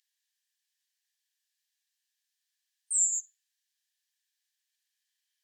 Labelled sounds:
Redwing (Turdus iliacus)
- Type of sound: flight call, nocturnal flight call
- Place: Risskov, Aarhus Municipality, Central Denmark Region, Denmark
- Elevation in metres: 40
- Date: 2024-03-26 22:17
- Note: Bird right over the microphone. No need to normaliaze the volume. Hi-pass filter + noise reduction